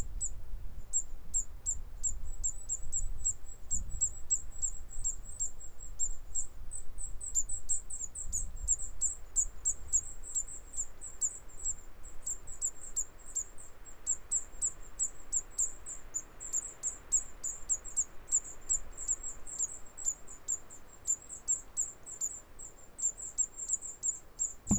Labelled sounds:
Goldcrest (Regulus regulus)
- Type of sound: call